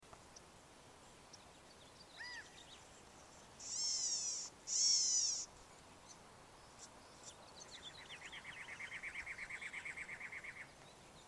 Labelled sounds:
California Gnatcatcher (Polioptila californica)
- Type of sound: call
- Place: Thousand Oaks, Ventura County, California, United States
- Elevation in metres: 280
- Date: 2014-04-13 18:30
- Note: Male, appeared to be foraging, but may have been searching for nesting location; female and male together in same location on the next day. Vegetation: Beavertail cactus, sage sp., sparse cholla cactus, yucca brevifolia, and grass/herbs